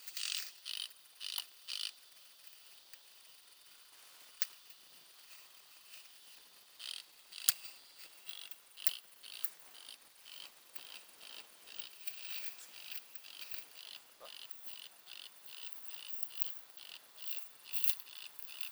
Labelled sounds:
Lost Bright Bush-cricket (Poecilimon amissus)
- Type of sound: calling song
- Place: Arrondissement d'Istres (near Vitrolles), Bouches-du-Rhone, Provence-Alpes-Côte d'Azur, France
- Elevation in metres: 110
- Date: 2023-06-02 22:30